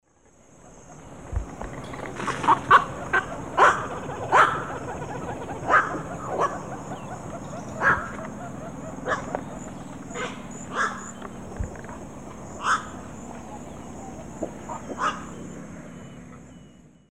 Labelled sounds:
Black-crowned Night Heron (Nycticorax nycticorax)
- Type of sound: flight call
- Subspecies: hoactli
- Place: Manabí: La Segua marsh (Chone lakes), Ecuador
- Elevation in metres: 20